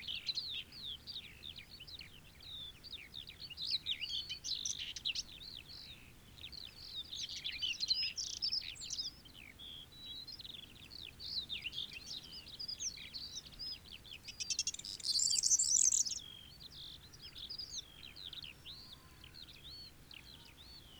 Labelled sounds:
Corn Bunting (Emberiza calandra)